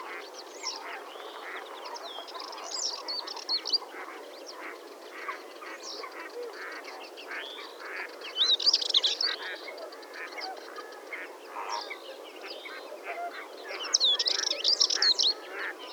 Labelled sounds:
Spectacled Warbler (Curruca conspicillata)
- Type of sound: alarm call, song
- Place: Saintes-Maries-de-la-Mer, Bouches-du-Rhône, Provence-Alpes-Côte d'Azur, France
- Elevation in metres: 0
- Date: 2021-03-28 08:30